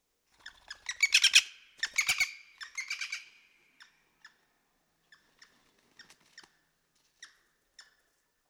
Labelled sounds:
Grey-headed Woodpecker (Picus canus)
- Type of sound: flight call
- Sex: male
- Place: Sjulsmark, Västerbottens län, Sweden
- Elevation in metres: 90
- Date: 2018-12-27 08:30